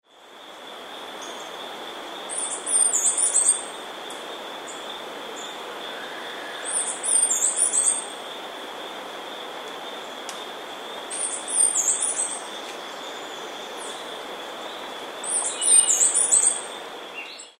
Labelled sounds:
Chestnut-capped Brushfinch (Arremon brunneinucha)
- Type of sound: song
- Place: Parque Regional Ucumari--sector Otun-Cedral, Colombia
- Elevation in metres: 2000
- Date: 2019-03-10 10:00